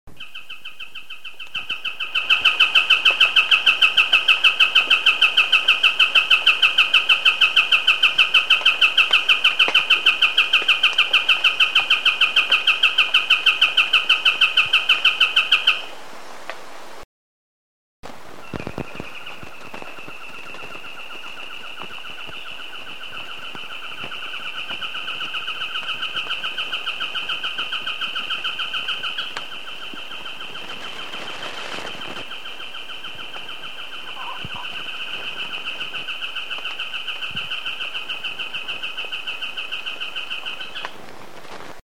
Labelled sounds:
Narino Tapaculo (Scytalopus vicinior)
- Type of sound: song
- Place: R. N. La Planada, Narino, Colombia
- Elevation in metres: 1800
- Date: 1997-10-14